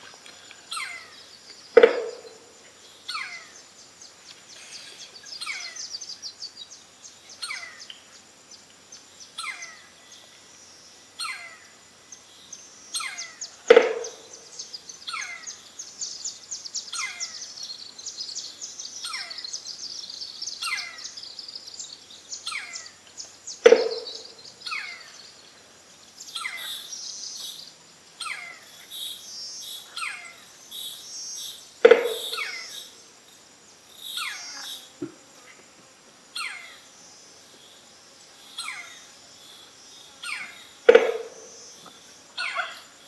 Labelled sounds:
Red-necked Woodpecker (Campephilus rubricollis)
- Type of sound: call, drumming
- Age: adult
- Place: Sinop, Mato Grosso, Rio azul, Brazil
- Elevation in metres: 320
- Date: 2022-09-22 18:10
- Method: in the hand